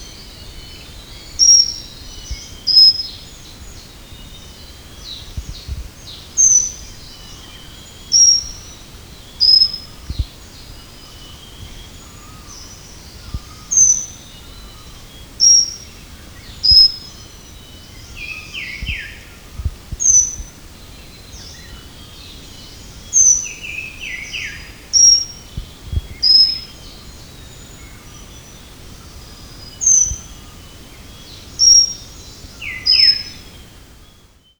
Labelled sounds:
Pygmy Cupwing (Pnoepyga pusilla)
- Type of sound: song